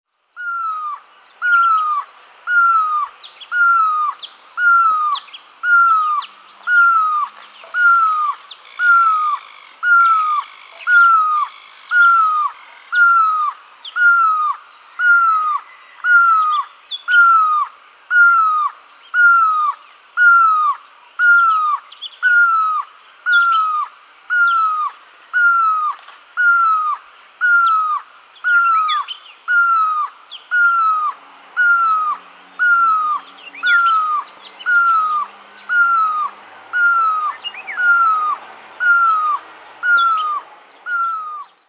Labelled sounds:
Great Barbet (Psilopogon virens)
- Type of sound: song
- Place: Deothang, Bhutan
- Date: 2008-04-24